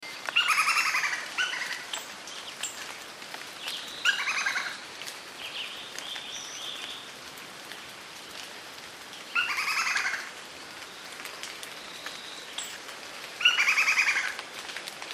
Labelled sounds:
Lineated Woodpecker (Dryocopus lineatus)
- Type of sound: call
- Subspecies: erythrops
- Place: Juiz de Fora, Minas Gerais, Brazil
- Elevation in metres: 700
- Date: 2012-11-02 08:00